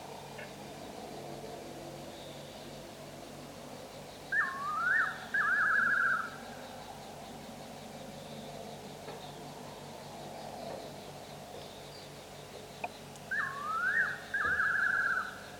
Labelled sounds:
Fiery-necked Nightjar (Caprimulgus pectoralis)
- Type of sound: call